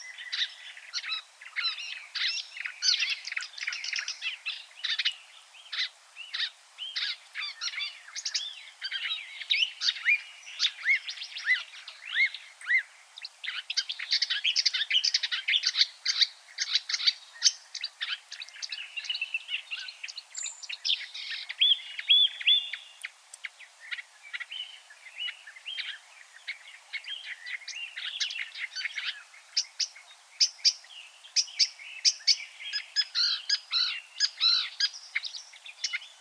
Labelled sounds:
Marsh Warbler (Acrocephalus palustris)
- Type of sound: song